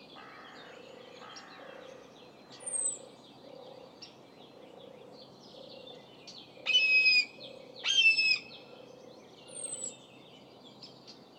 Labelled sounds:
Common Buzzard (Buteo buteo)